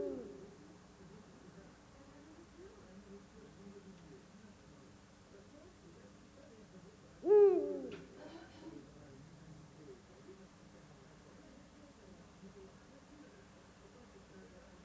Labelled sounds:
Eurasian Eagle-Owl (Bubo bubo)
- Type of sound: song